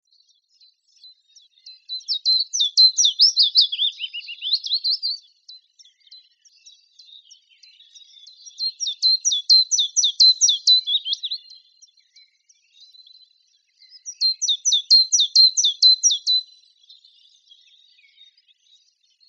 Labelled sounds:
Common Chiffchaff (Phylloscopus collybita)
- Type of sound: song
- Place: Berlare, East Flanders, Flemish Region, Belgium
- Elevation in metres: 0
- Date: 2007-04-16 16:00